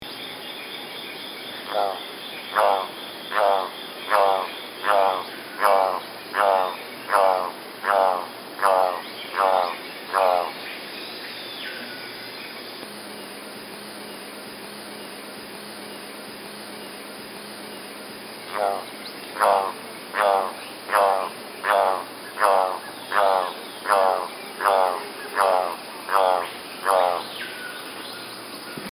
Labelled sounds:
Golden-collared Toucanet (Selenidera reinwardtii)
- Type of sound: song
- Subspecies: reinwardtii
- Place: Yasuní Research Station, Parque Nacional Yasuní, Orellana, Ecuador
- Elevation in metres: 280
- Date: 2008-01-05 16:10
- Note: song from the male